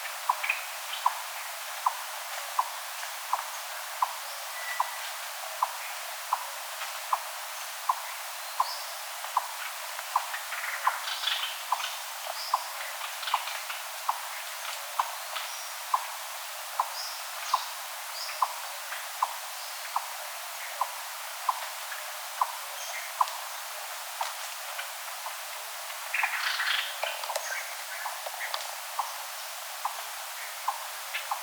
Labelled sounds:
Green Barbet (Stactolaema olivacea)
- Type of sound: call
- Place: Nyamigado camp (and day trips from here), Mafwemiro forest, Mpwapwa, Dodoma Region, Tanzania
- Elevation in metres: 1990
- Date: 2019-06-15 08:26